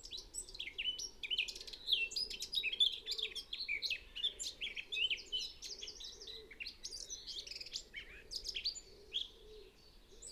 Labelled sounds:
Eurasian Blackcap (Sylvia atricapilla)
- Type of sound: song